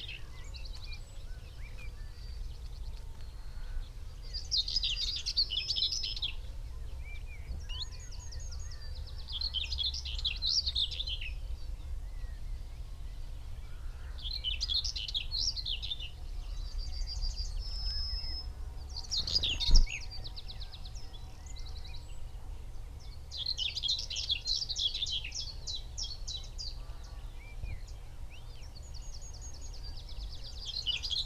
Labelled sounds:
Common Chiffchaff (Phylloscopus collybita)